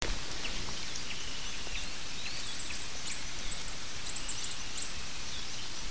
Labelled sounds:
Lacrimose Mountain Tanager (Anisognathus lacrymosus)
- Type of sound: song
- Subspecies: yariguierum
- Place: Lepipuerto, Serrania de los Yariguies, Colombia
- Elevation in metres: 2900